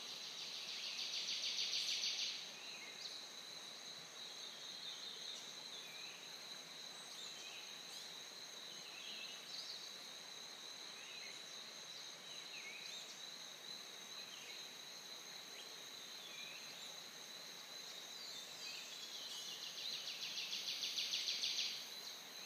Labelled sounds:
Buff-rumped Warbler (Myiothlypis fulvicauda)
- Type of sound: song
- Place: Serranía Sadiri, La Paz, Bolivia
- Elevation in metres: 900
- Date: 2015-12-08 10:00